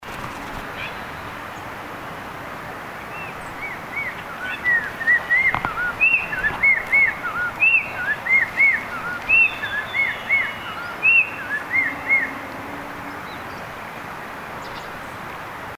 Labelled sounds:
Spot-breasted Oriole (Icterus pectoralis)
- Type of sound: song
- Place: Tegucigalpa, Departamento de Francisco Morazán, Honduras
- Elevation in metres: 1000
- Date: 2019-07-24 06:30
- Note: Registrado en el campus de la UNAH, grabado con Olympus LS-P4